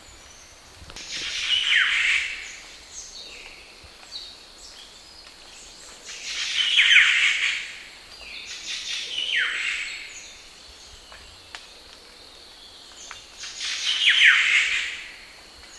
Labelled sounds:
Malia (Malia grata)
- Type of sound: call
- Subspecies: stresemanni
- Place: Lore Lindu National Park, Sulawesi, Indonesia
- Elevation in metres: 1900
- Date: 2013-09-28 10:30